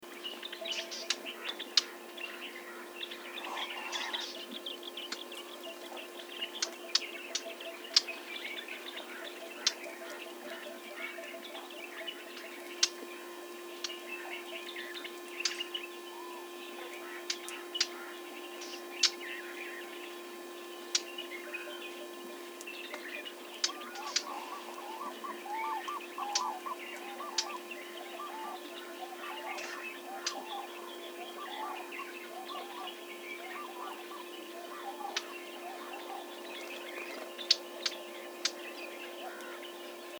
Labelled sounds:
Lesser Whitethroat (Curruca curruca)
- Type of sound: call
- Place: West of Chhari Lake, Kutch, Gujarat (1), India
- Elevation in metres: 10
- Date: 2013-01-29 06:45